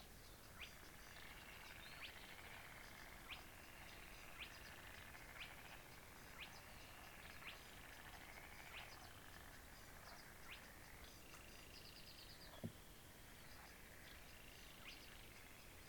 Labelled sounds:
Baillon's Crake (Zapornia pusilla)
- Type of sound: song